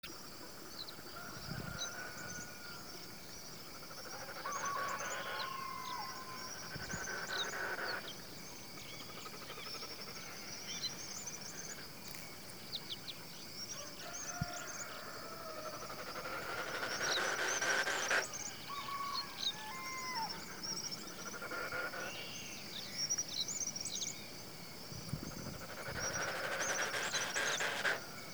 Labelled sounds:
South American Snipe (Gallinago paraguaiae)
- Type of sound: call
- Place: Serra Castelhana, Saquarema, Rio de Janeiro, Brazil
- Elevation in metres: 70
- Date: 2010-11-02 05:35